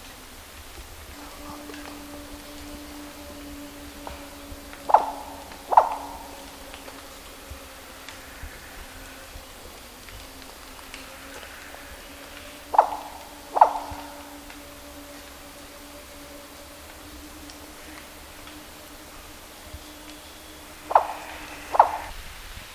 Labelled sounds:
Cinnabar Boobook (Ninox ios)
- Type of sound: call